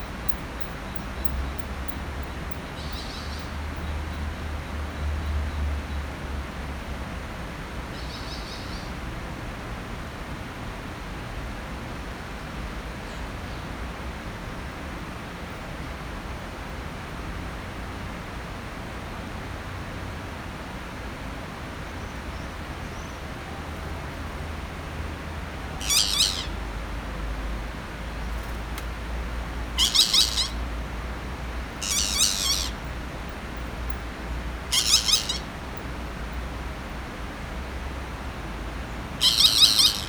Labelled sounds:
Boat-billed Flycatcher (Megarynchus pitangua)
- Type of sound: call
- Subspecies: pitangua
- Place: Foz do Iguaçu, Paraná, Brazil
- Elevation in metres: 160
- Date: 2022-02-19 19:29